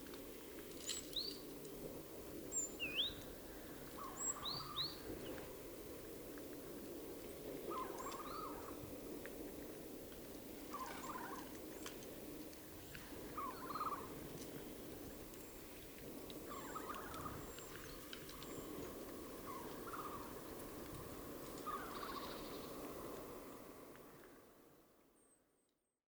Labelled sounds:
Eurasian Jay (Garrulus glandarius)